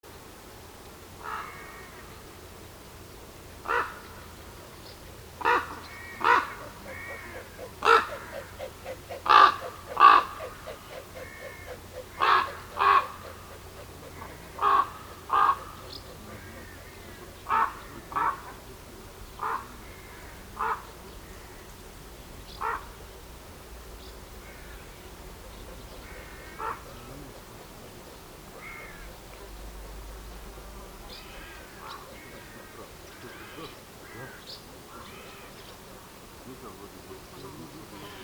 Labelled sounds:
Northern Raven (Corvus corax)
- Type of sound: flight call
- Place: Alushta, Russian Federation
- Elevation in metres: 160
- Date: 2016-08-06 09:30